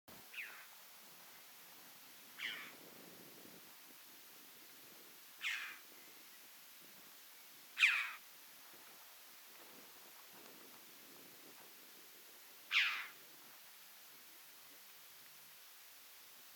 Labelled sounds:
Red-billed Chough (Pyrrhocorax pyrrhocorax)
- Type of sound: call, flight call
- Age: adult
- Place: Arrondissement de Die (near Saint-Agnan-en-Vercors), Drôme, Auvergne-Rhône-Alpes, France
- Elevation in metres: 1500
- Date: 2022-03-24 15:30